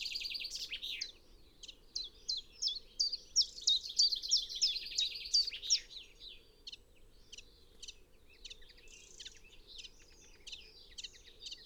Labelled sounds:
Common Chiffchaff (Phylloscopus collybita)
- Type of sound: song